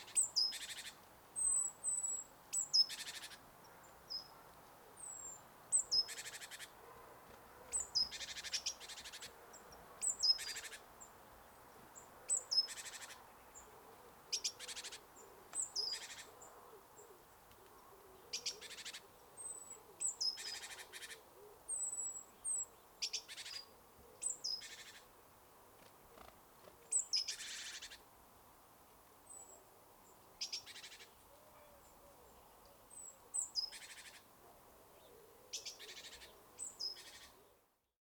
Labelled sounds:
Great Tit (Parus major)
- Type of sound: alarm call